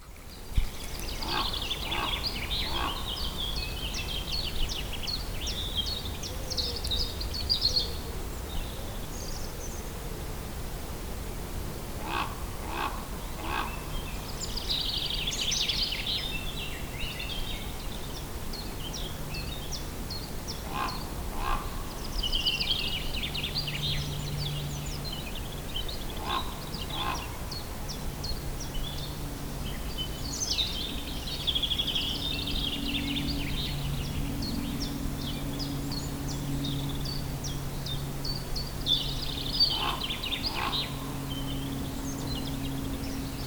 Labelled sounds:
Northern Raven (Corvus corax)
- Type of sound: call
- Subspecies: corax
- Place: Haut-Jura, Divonne, Ain, France
- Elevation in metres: 1400
- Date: 2013-07-17 09:00
- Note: Probably a young bird, calling from the top of a pine tree